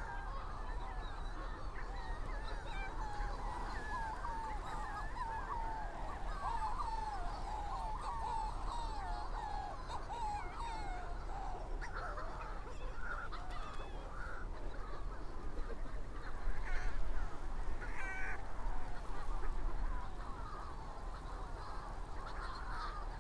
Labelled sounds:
Manx Shearwater (Puffinus puffinus)
- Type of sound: call